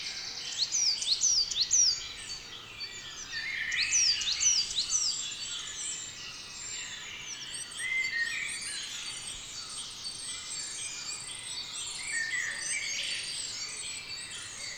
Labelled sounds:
Coal Tit (Periparus ater)
- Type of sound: call, song
- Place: Smallcombe Wood, Bath, Bath and North East Somerset, England, United Kingdom
- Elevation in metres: 140
- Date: 2020-04-03 06:16